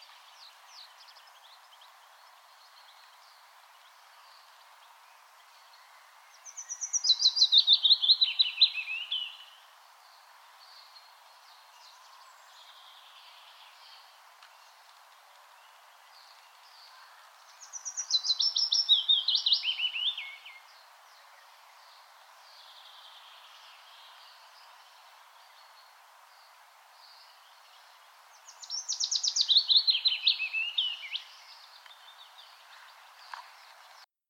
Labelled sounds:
Willow Warbler (Phylloscopus trochilus)
- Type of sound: song